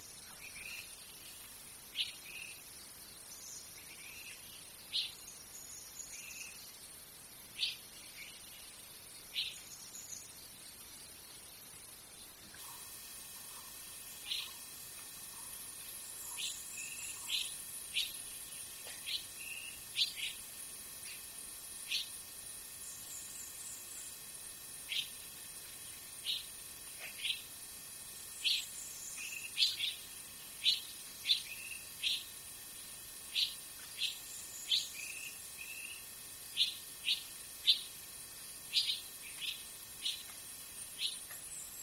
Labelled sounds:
Horsfield's Babbler (Malacocincla sepiaria)
- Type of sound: call
- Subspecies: barussana
- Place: Tapan Road, West Sumatra, Sumatra, Indonesia
- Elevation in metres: 1100
- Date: 2015-03-02 10:00